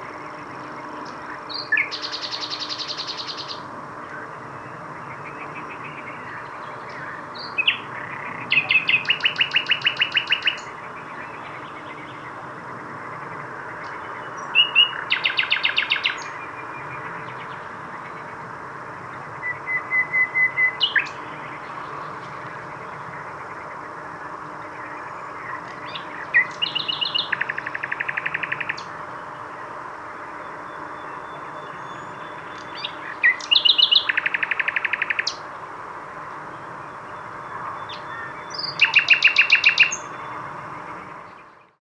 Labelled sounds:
Common Nightingale (Luscinia megarhynchos)
- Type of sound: song